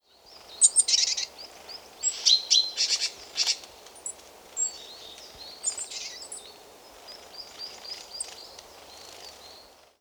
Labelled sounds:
Great Tit (Parus major)
- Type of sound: alarm call
- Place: Pozantı, Adana, Turkey
- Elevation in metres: 1700
- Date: 2020-12-19 10:05